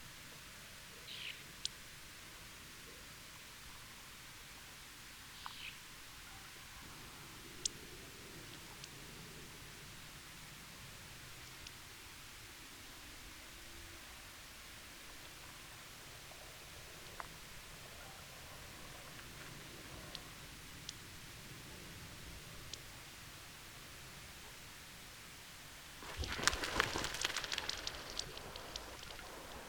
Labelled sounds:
Corn Bunting (Emberiza calandra)